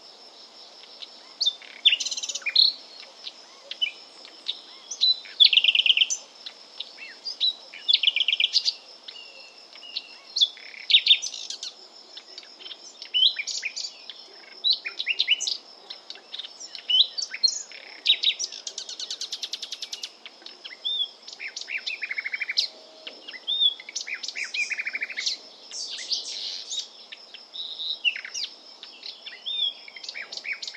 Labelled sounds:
Common Nightingale (Luscinia megarhynchos)
- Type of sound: song